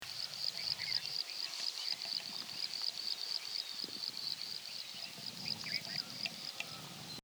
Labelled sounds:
Plain Prinia (Prinia inornata)
- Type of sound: call, song
- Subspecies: inornata
- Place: Kasurdi, Pune, Maharashtra, India
- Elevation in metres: 950
- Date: 2014-09-30 09:45
- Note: Identified by its call